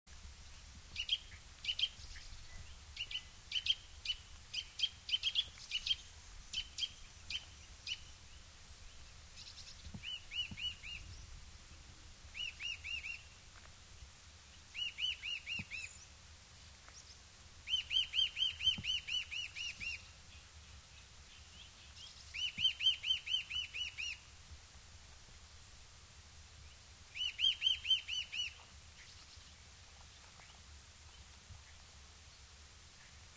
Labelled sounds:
Eurasian Nuthatch (Sitta europaea)
- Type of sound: call
- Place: zufre, huelva, andalucía, Spain
- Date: 2016-01-17